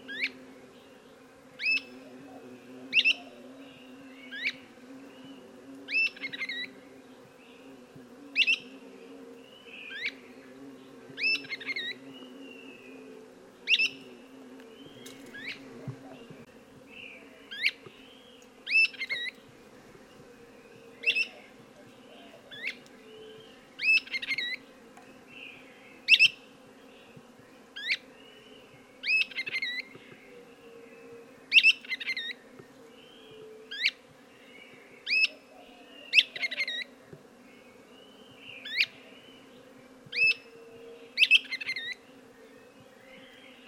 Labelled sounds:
Nutting's Flycatcher (Myiarchus nuttingi)
- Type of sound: dawn song